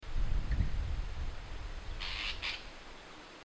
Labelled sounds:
Regent Parrot (Polytelis anthopeplus)
- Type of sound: call
- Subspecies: monarchoides
- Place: Lake Hattah, Hattah-Kulkyne National Park, Victoria, Australia
- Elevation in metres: 50
- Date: 2016-08-13 11:30
- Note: A bird squawking as it flies away